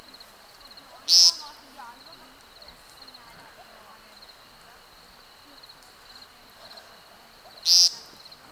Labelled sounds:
American Woodcock (Scolopax minor)
- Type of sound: call
- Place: Ten Mile River Scout Reservation, Narrowsburg, Tusten, New York, United States
- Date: 2016-05-13 19:30